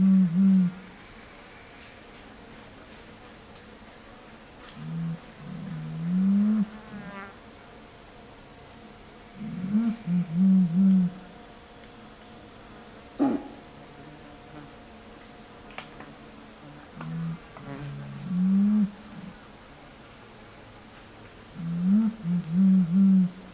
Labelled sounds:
Crestless Curassow (Mitu tomentosum)
- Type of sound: song